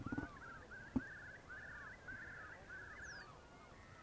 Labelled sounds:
Eurasian Curlew (Numenius arquata)
- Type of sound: song
- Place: Baie de Saint-Brieuc, Côtes-d'Armor, Bretagne, France
- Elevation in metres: 10
- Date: 2022-11-24 11:30